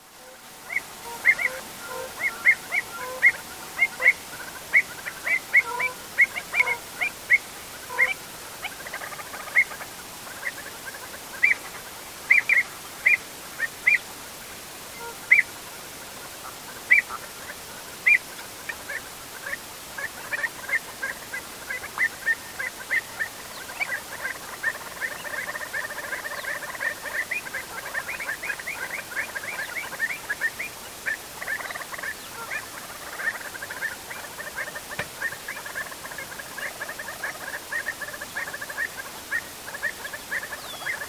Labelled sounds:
Pied Avocet (Recurvirostra avosetta)
- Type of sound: call
- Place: Graaff-Reinet, Western District, Eastern Cape, South Africa
- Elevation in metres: 1400
- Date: 2018-08-14 12:00